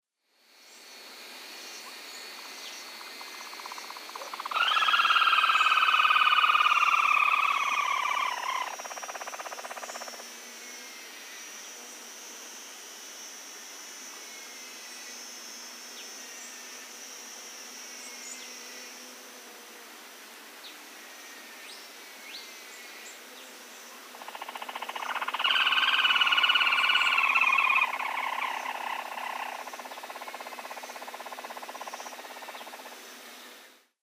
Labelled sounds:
Red-and-white Crake (Laterallus leucopyrrhus)
- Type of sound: song
- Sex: female, male
- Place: Sao Jose dos Campos, state of Sao Paulo, Brazil
- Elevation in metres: 700
- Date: 2011-03-08 09:30